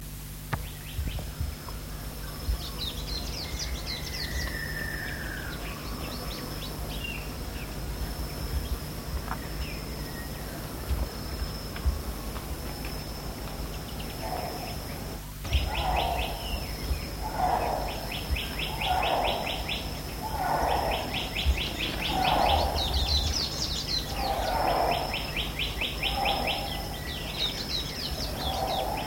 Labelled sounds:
Luzon Striped Babbler (Zosterornis striatus)
- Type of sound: call
- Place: Luzon, Sierra Madre Mountains, near Mt. Hamut, inland from Tutigara, Philippines
- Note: Previously published on AVoCet as AV5627. Certainty: 100%. ID determined by: various calls, mostly high pitched of Luzon Striped Babbler, also on this cut Black-naped Monarch, also a short trill made by the Luzon Striped Babbler. GPS: Xeno-canto. Recorded May 20-24, 1997